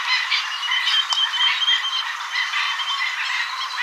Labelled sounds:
Wandering Tattler (Tringa incana)
- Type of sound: call
- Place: Kauai (near Eleele), Kauai County, Hawaii, United States
- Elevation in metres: 10
- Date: 2019-10-09 10:34